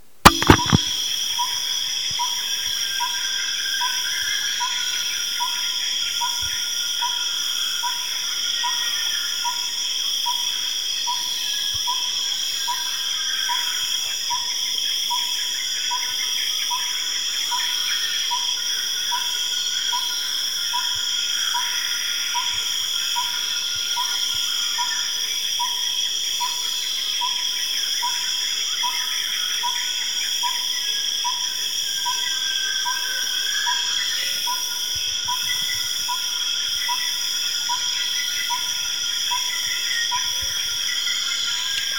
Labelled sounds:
Red-rumped Tinkerbird (Pogoniulus atroflavus)
- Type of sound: song
- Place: Ivindo, Ogooue-Ivindo, Gabon
- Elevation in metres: 550
- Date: 2013-12-10 07:18